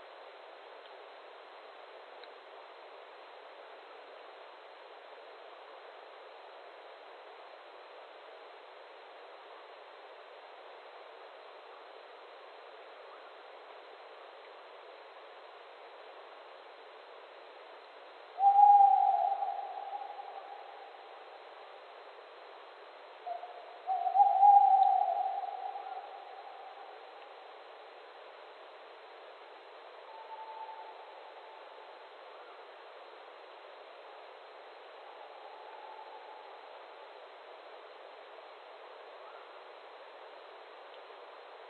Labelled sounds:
Tawny Owl (Strix aluco)
- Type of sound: song